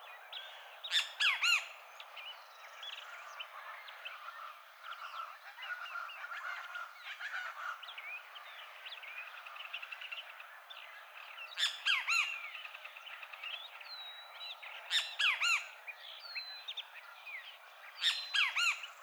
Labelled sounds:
Great Kiskadee (Pitangus sulphuratus)
- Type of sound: call